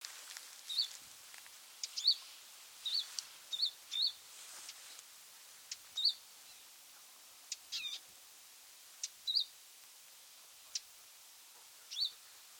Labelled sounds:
Palestine Sunbird (Cinnyris osea)
- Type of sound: call
- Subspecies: osea
- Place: Hazeva, Israel
- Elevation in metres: -130
- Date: 2017-02-23 15:00